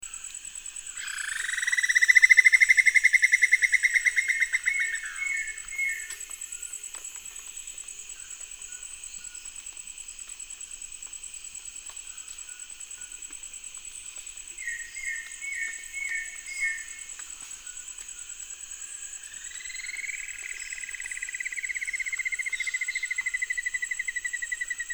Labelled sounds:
Cinnamon-throated Woodcreeper (Dendrexetastes rufigula)
- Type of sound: song
- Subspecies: devillei
- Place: Ecuador Yasuní Research Station, Parque Nacional Yasuní, Orellana, Ecuador
- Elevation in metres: 250
- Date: 2011-01-09 16:00